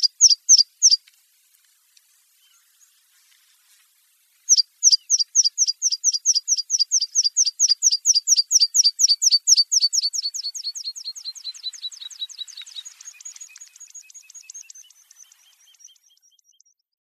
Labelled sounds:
Meadow Pipit (Anthus pratensis)